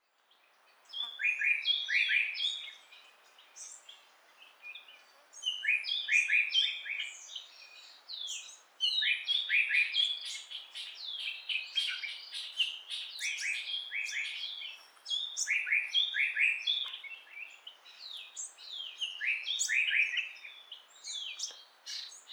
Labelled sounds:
Lesser Racket-tailed Drongo (Dicrurus remifer)
- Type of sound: song
- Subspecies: tectirostris
- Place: Tad Leuk, Phou Khao Khouay, Bolikhamsai, Laos
- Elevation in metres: 260
- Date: 2020-11-02 09:45